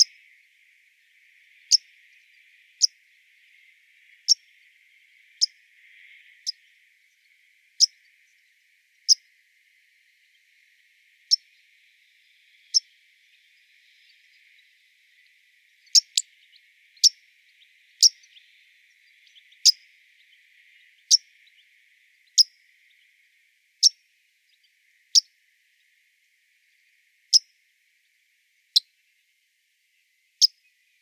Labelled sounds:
Corn Bunting (Emberiza calandra)
- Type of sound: call